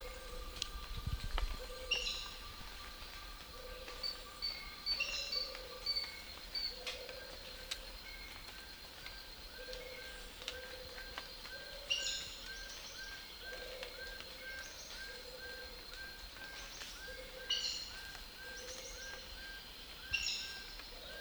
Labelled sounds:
Black-necked Aracari (Pteroglossus aracari)
- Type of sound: call
- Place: Reserva Ecológica de Guapiaçu, Cachoeiras de Macacu, Rio de Janeiro, Brazil
- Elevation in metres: 50
- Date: 2013-08-25 05:50